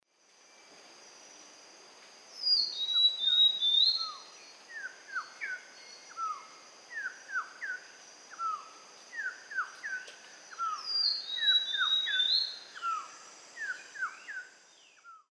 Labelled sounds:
Rufous-backed Fantail (Rhipidura rufidorsa)
- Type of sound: song
- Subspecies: rufidorsa
- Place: Upper Nena River, West Sepik Province, Papua New Guinea
- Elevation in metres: 475
- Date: 2010-02-14 07:00